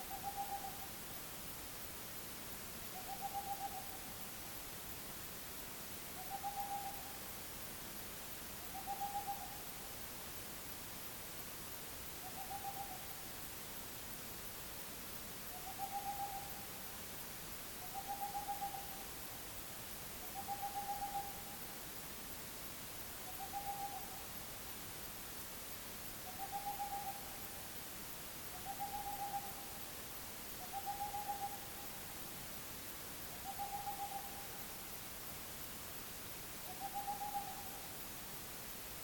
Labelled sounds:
Boreal Owl (Aegolius funereus)